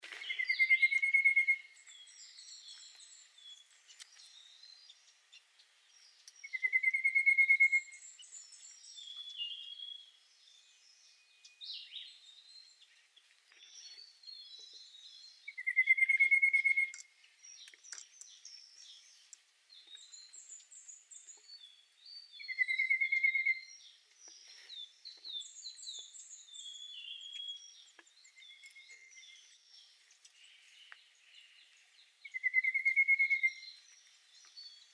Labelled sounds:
Rufous-capped Babbler (Cyanoderma ruficeps)
- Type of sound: song
- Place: Location Pemayangtse Monastery area, West Sikkim, India
- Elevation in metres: 1400
- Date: 2019-04-21 08:00